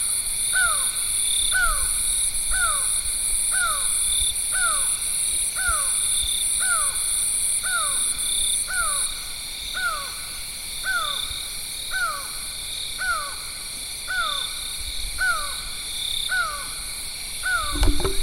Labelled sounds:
Laughing Falcon (Herpetotheres cachinnans)
- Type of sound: song